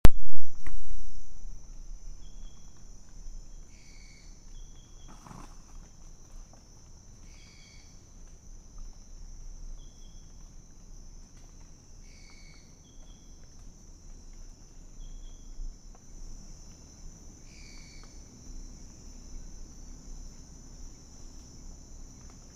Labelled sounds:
Double-banded Pygmy Tyrant (Lophotriccus vitiosus)
- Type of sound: song
- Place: Brazil
- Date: 2009-04-09
- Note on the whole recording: track T1967